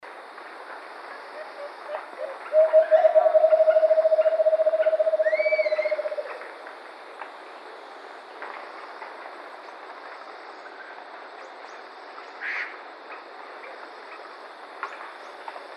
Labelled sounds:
White-eared Brown Dove (Phapitreron leucotis)
- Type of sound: call, song
- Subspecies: brevirostris
- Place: Near waterfall trail, Samar National Park, Eastern Visayas, Philippines
- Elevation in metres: 190
- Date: 2020-02-21 10:44
- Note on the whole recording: feeding in a fruiting fig. Several birds present